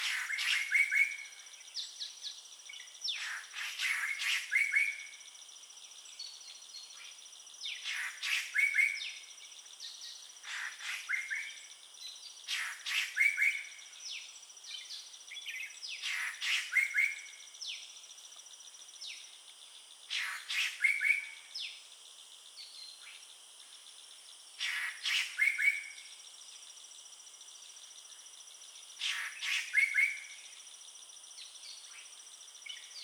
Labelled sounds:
Greater Racket-tailed Drongo (Dicrurus paradiseus)
- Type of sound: call, song
- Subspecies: otiosus
- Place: Manipur Parvat National Park (aka Mt Harriet) - along road to summit, India
- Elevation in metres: 360
- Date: 2022-12-13 08:00